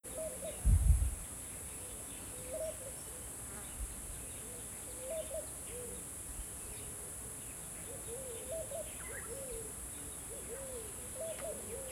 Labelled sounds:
Mourning Collared Dove (Streptopelia decipiens)
- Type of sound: song
- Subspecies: perspicillata
- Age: adult
- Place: Tortilis Camp, Amboseli, Kajiado County, Kenya
- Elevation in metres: 1100
- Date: 2023-05-15 11:02
- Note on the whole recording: 2 birds singing in dense Acacia tortilis woodland. Recording amplified and notch filter applied at 9,000 kHz to reduce background noise using Audacity